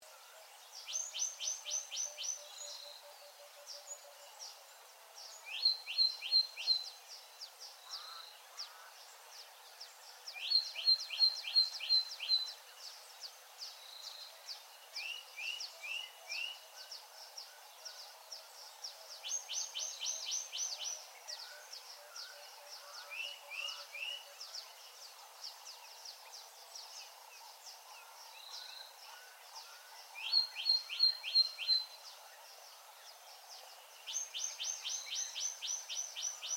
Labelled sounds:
Jameson's Firefinch (Lagonosticta rhodopareia)
- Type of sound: song
- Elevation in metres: 980
- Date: 2008-05-25 08:00
- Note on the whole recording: Mix of grassland, sparse woodland, and cultivation